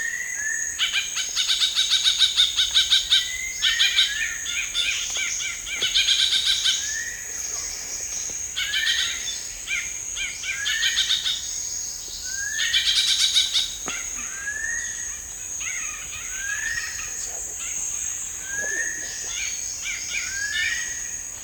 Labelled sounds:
Hook-billed Bulbul (Setornis criniger)
- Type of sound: call
- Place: Jalan Badas, Belait, Brunei
- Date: 2021-05-16 17:14